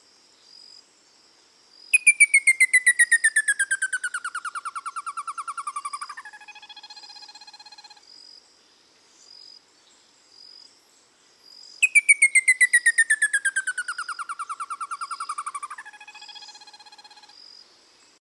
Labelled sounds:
Slaty Bristlefront (Merulaxis ater)
- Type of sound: song